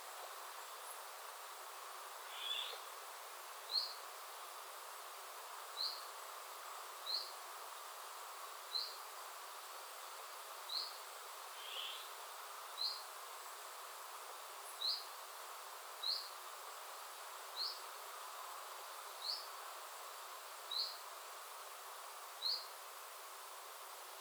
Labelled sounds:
Common Chiffchaff (Phylloscopus collybita)
- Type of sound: call